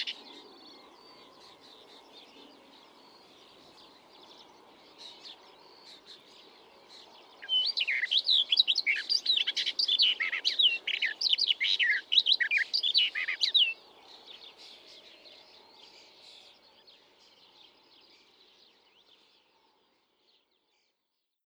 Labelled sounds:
Barred Warbler (Curruca nisoria)
- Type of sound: song